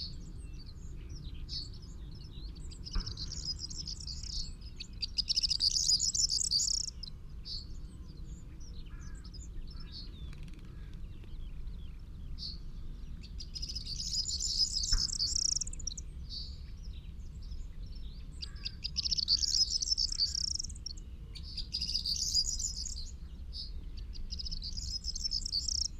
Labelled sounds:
Corn Bunting (Emberiza calandra)
- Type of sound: song